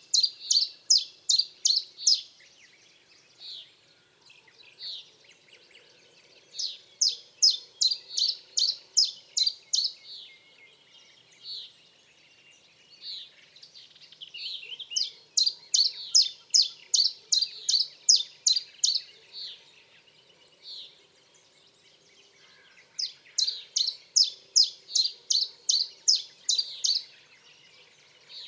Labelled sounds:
Common Chiffchaff (Phylloscopus collybita)
- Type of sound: song